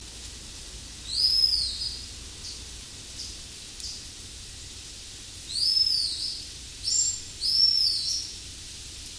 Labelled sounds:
Rufous-thighed Kite (Harpagus diodon)
- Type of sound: song
- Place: Indaial, Indaial, Santa Catarina, Brazil
- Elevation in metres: 100
- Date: 2015-03-03 13:00